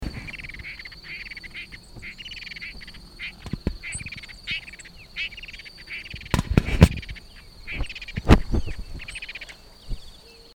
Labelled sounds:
Sharp-tailed Grass Tyrant (Culicivora caudacuta)
- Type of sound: song
- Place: Piedade do Rio Grande, Minas Gerais, Brazil
- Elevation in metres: 1020
- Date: 2013-09-08 06:56
- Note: A couple